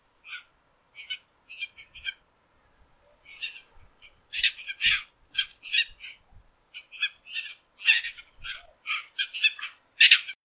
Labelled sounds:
Red-tailed Tropicbird (Phaethon rubricauda)
- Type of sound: call
- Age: adult
- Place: Kilauea Lighthouse, Kauai County, Hawaii, United States
- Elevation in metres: 40
- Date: 2020-02-12 12:00
- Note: Ocean shore Tascam DR-05 Audacity